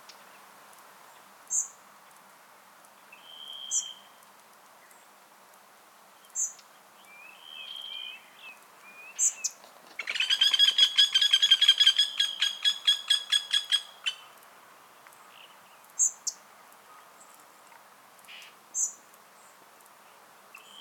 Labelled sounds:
Nubian Woodpecker (Campethera nubica)
- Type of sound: song